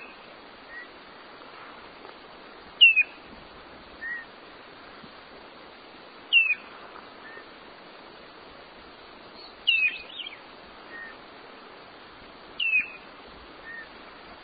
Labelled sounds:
Tawny Antpitta (Grallaria quitensis)
- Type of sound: song